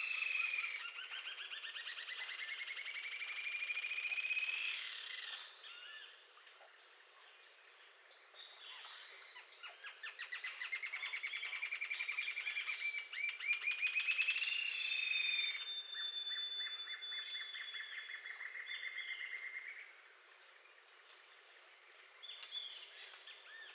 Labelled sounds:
Green-tailed Jacamar (Galbula galbula)
- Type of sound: song